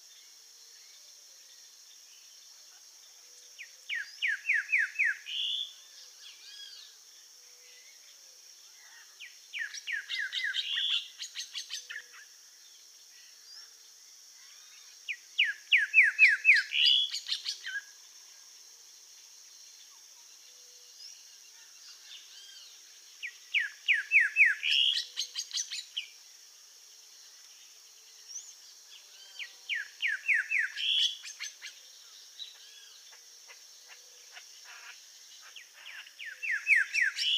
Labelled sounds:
Blue-grey Saltator (Saltator coerulescens)